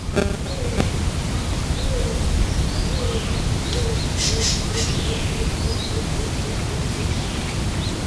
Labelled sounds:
Rose-crowned Fruit Dove (Ptilinopus regina)
- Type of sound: call
- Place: East Point, City of Darwin, Northern Territory, Australia
- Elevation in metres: 20
- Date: 2023-08-18 10:18
- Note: In the monsoon forest; honeyeaters in the background